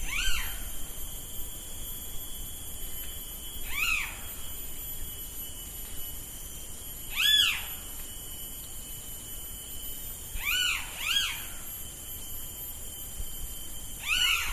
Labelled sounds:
Banded Broadbill (Eurylaimus javanicus)